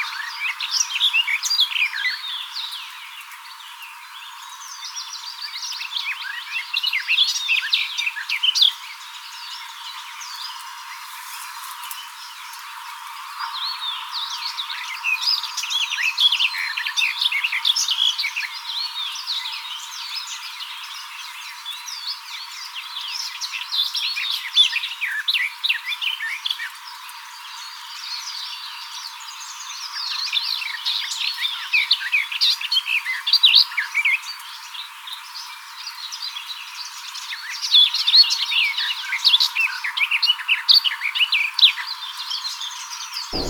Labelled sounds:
Barred Warbler (Curruca nisoria)
- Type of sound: song